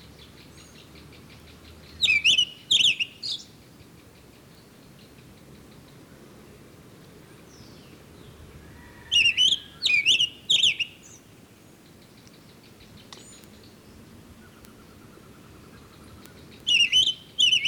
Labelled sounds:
Plumbeous-backed Thrush (Turdus reevei)
- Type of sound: song